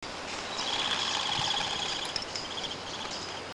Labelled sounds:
Bare-faced Ground Dove (Metriopelia ceciliae)
- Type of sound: flight call
- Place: Willcarpay - near Cusco City, Peru
- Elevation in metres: 3380
- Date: 2008-03-07 08:30
- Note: Sounds made when fleeing